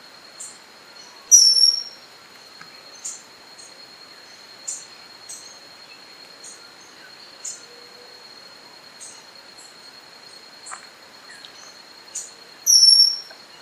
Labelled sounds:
Ochre-lored Flatbill (Tolmomyias flaviventris)
- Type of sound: song
- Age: adult
- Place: Santa Rita do Novo Destino, Goiás, Chácara Jayrson, Brazil
- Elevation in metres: 500
- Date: 2022-04-22 7:11